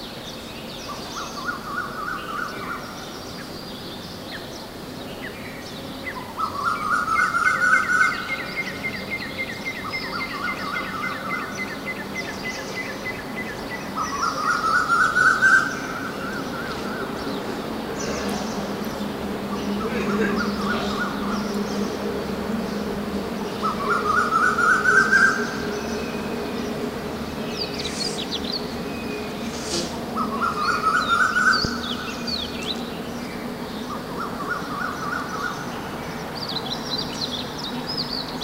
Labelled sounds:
Asian Koel (Eudynamys scolopaceus)
- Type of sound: song